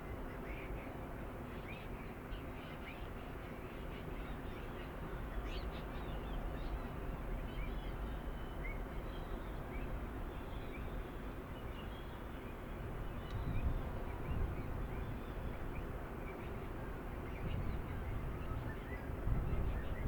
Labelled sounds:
Boyd's Shearwater (Puffinus boydi)